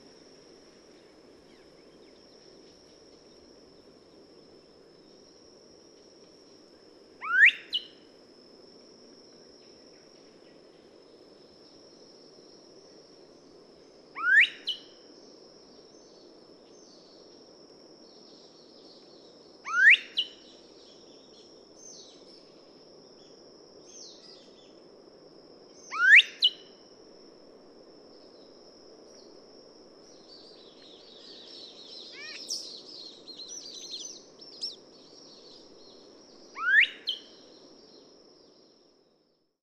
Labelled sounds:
Whistling Fruit Dove (Ptilinopus layardi)
- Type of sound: song